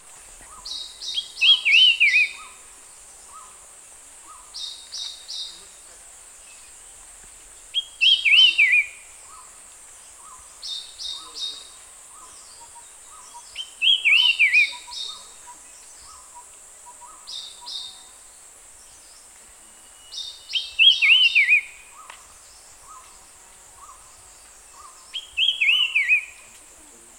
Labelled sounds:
Rufous-backed Sibia (Leioptila annectens)
- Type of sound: song
- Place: Doi Lang West Slope, Doi Pha Hom Pok National Park, Fang, Chiang Mai, Thailand
- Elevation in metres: 1700
- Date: 2014-02-26 09:00
- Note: One in canopy on evergreen forest slope at 1600m